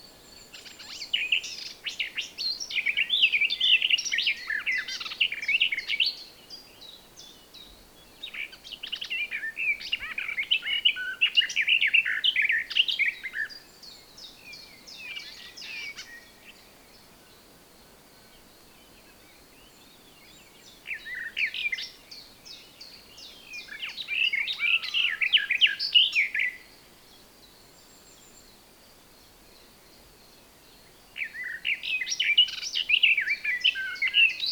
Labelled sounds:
Garden Warbler (Sylvia borin)
- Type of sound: song